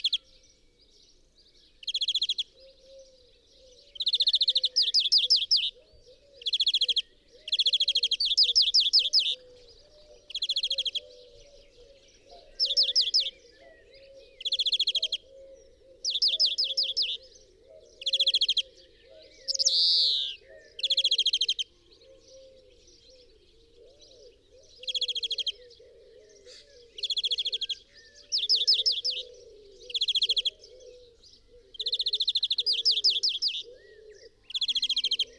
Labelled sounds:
European Greenfinch (Chloris chloris)
- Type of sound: call